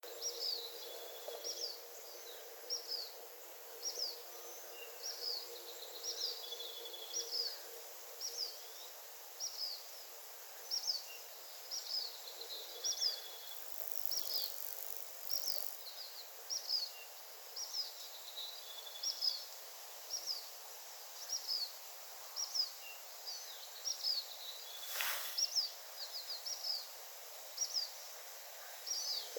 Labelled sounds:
Black Phoebe (Sayornis nigricans)
- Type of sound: song
- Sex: male
- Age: adult
- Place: Corrales, Sandoval County, New Mexico, United States
- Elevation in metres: 1500
- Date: 2020-04-04 12:00
- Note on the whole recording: Flycatcher singing a constant 2-part song, slightly rising "PHEE" then falling slightly slurred "TOO". Repeating about every 1-2 seconds, little to no variation. Individual was perched in middle high level of cottonwood (?). Song not entirely consistent with typical Eastern Phoebe songs, but then again, not at all consistent with any other flycatcher either. Not Hammond's, not Least, not Cordilleran, not Gray, not Dusky. Certainly unlike any Western Wood-Pewee I've heard in these woods. Would like to know other more experienced opinions on ID. Recorded on Samsung Galaxy S8+ cell phone as mp4 file, imported into Audacity, amplified and high-pass filter to remove wind noise. UPDATE: this was originally misidentified as an Eastern Phoebe. The ID has been changed to Black Phoebe. 04/17/2020. Thanks